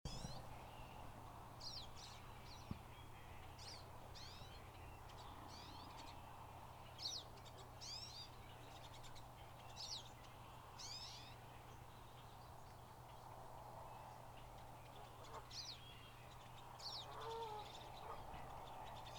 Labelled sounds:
Pine Siskin (Spinus pinus)
- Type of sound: call
- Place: Albert McGowan Park (near Kamloops), Thompson-Nicola, British Columbia, Canada
- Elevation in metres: 700
- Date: 2020-09-13 06:00
- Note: Pine Siskin call recorded at dawn near a park with a pond, field and conifer trees